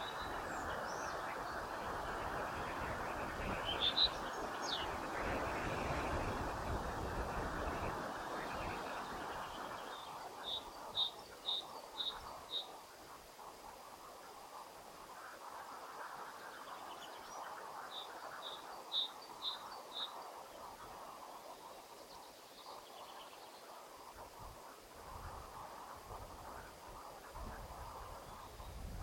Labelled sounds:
Semicollared Flycatcher (Ficedula semitorquata)
- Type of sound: song